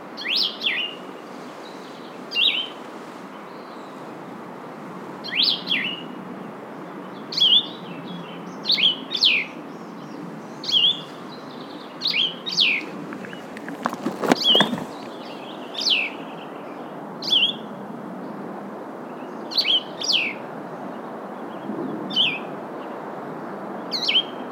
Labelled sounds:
Cassin's Vireo (Vireo cassinii)
- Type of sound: song